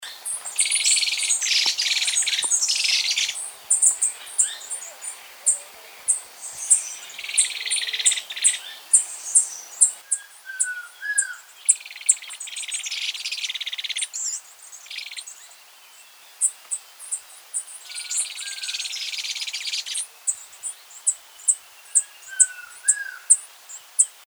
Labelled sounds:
White-winged Brushfinch (Atlapetes leucopterus)
- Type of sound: call
- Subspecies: leucopterus
- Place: Reserva Geobotánico Pululahua, Pichincha, Ecuador
- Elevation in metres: 1800
- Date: 2003-04-18 08:00